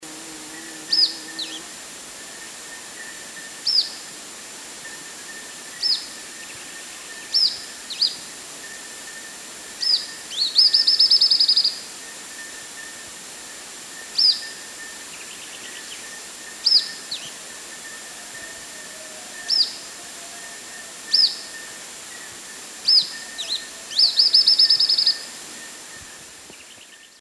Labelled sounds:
Grey Elaenia (Myiopagis caniceps)
- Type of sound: call, song
- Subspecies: caniceps
- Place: Road to Remanso, Lençóis, Chapada Diamantina, BA, Brazil
- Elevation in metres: 400
- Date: 1997-07-19 05:56
- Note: Humid forest. In canopy of a tall, isolated tree. Perhaps a dawn song